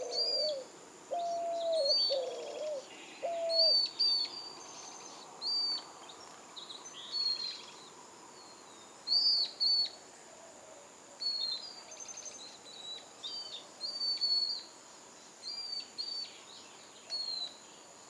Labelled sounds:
Northern Beardless Tyrannulet (Camptostoma imberbe)